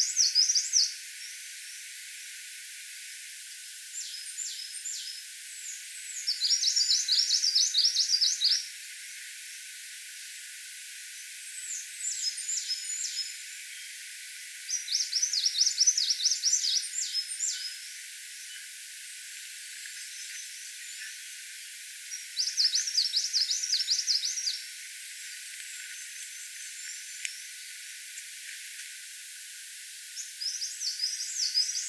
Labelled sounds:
Hartert's Leaf Warbler (Phylloscopus goodsoni)
- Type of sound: song